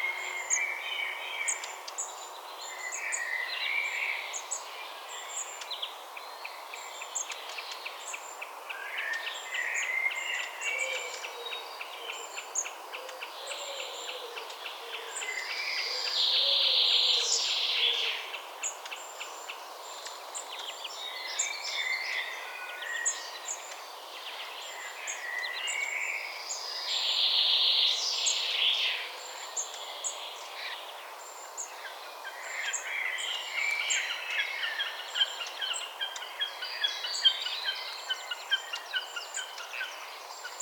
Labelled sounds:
Long-tailed Tit (Aegithalos caudatus)
- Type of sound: call